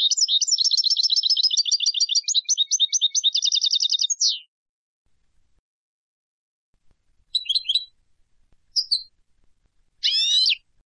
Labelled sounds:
European Goldfinch (Carduelis carduelis)
- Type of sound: song